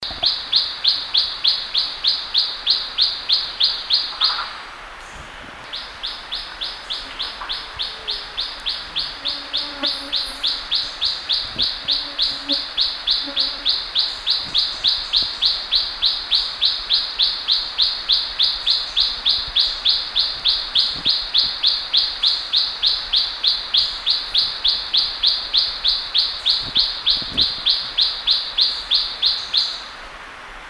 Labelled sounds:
Little Spiderhunter (Arachnothera longirostra)
- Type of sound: call, song
- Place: Tambon Yang Hak, Amphoe Pak Tho, Chang Wat Ratchaburi, Thailand
- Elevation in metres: 260
- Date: 2017-10-23 13:30